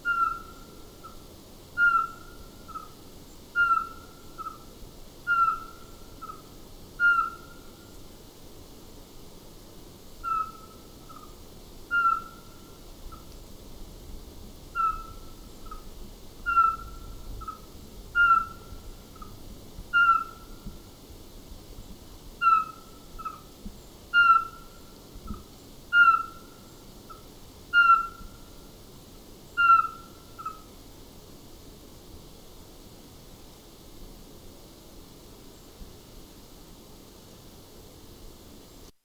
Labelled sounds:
Eurasian Pygmy Owl (Glaucidium passerinum)
- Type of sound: song